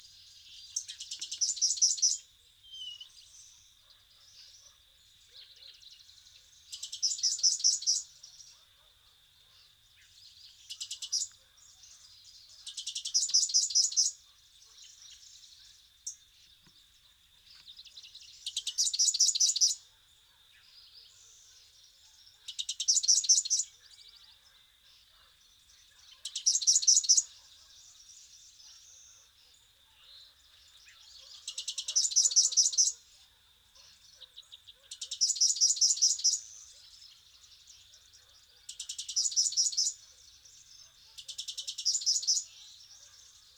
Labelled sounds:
Rufous-capped Warbler (Basileuterus rufifrons)
- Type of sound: song
- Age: adult, uncertain
- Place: San Agustín Etla, Oaxaca, Mexico
- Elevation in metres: 1800
- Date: 2020-08-13 08:30
- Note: wildtronics mono amplified Tascam Dr05 Audacity normalized - 10db aufilter for noise in low frecuency Open oak forest